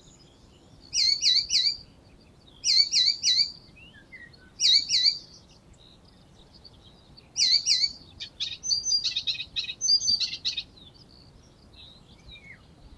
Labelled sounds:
Icterine Warbler (Hippolais icterina)
- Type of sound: song